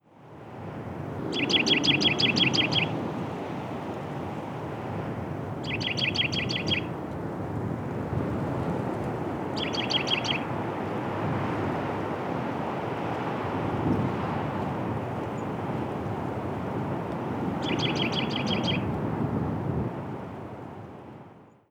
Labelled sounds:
Oak Titmouse (Baeolophus inornatus)
- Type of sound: song
- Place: Joshua Tree National Park, (Hidden Valley), California, United States
- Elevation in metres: 1300
- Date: 2017-02-17 6:56